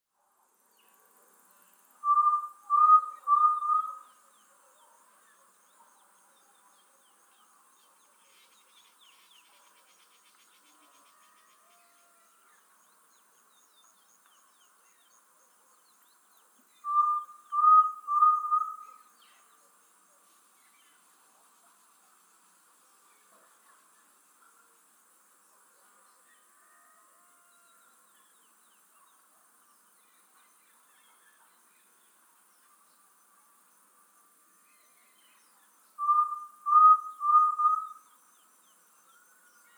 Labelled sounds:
Undulated Tinamou (Crypturellus undulatus)
- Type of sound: song
- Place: Fauna Forever Base, Puerto Maldonado, Madre de Dios, Peru
- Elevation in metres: 180
- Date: 2013-02-17 05:33
- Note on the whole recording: Habitat: fields and gardens surrounded by scrub and secondary forest